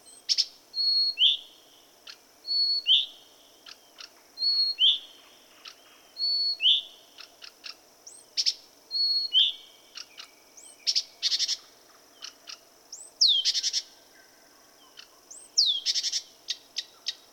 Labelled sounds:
Blyth's Reed Warbler (Acrocephalus dumetorum)